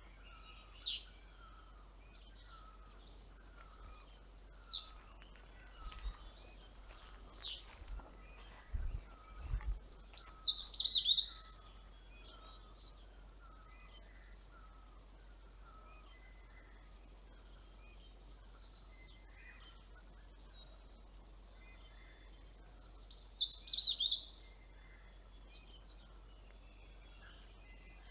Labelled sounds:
Scaly-breasted Cupwing (Pnoepyga albiventer)
- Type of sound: song